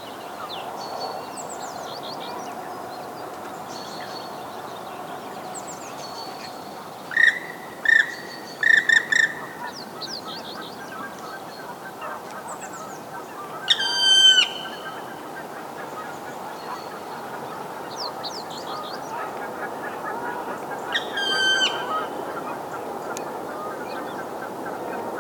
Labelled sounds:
Black Woodpecker (Dryocopus martius)